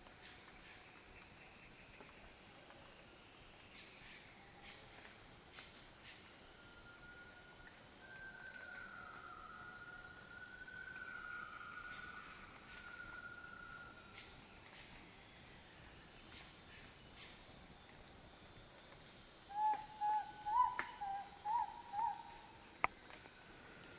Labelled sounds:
Spotted Antpitta (Hylopezus macularius)
- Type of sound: song